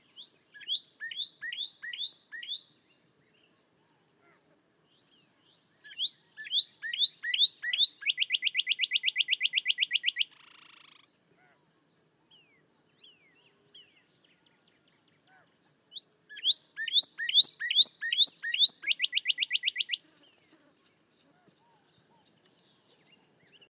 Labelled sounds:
Northern Cardinal (Cardinalis cardinalis)
- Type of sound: song